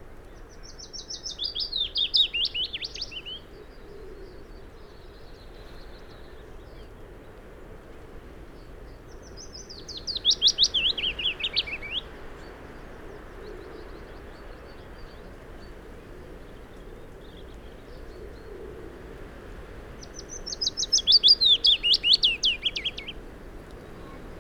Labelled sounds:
Willow Warbler (Phylloscopus trochilus)
- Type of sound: song